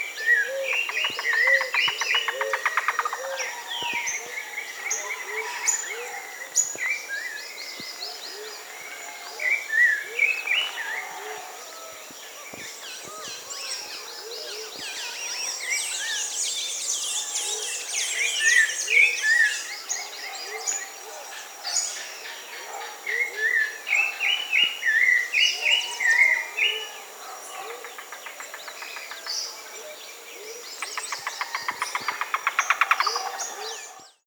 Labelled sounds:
Yellow-billed Cuckoo (Coccyzus americanus)
- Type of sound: call
- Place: Mana Dulce, Cundinamarca, Colombia
- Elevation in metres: 380
- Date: 2020-04-15 07:00